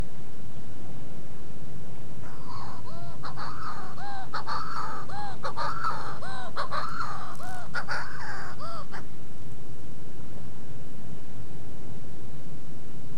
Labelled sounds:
Manx Shearwater (Puffinus puffinus)
- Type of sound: nocturnal flight call
- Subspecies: puffinus
- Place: Derrynafinnia, County Cork, Ireland
- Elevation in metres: 0
- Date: 2021-06-12 00:00